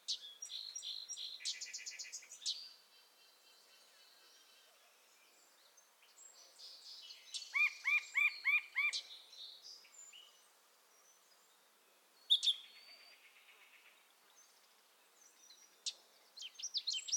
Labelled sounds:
Common Yellowthroat (Geothlypis trichas)
- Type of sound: song